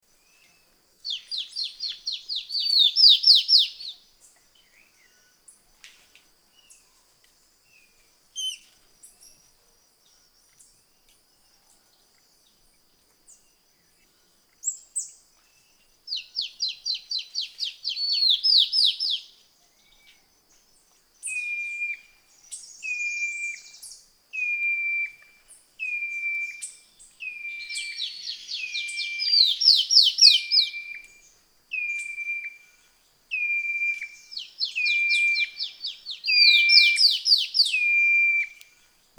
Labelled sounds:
Russet Antshrike (Thamnistes anabatinus)
- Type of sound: song
- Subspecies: intermedius
- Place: Milpe, Pichincha, Ecuador
- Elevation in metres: 1200
- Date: 2012-08-25 09:10